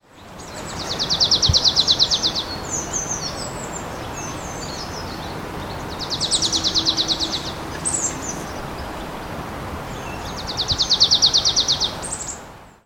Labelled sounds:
Marsh Tit (Poecile palustris)
- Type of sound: song
- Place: Gothenburg, Gothenburg Municipality, Västra Götalands län, Sweden
- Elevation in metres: 50
- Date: 2022-02-19 11:00